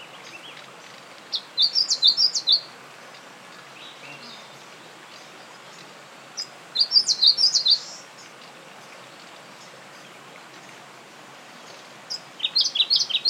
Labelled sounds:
Alström's Warbler (Phylloscopus soror)
- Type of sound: song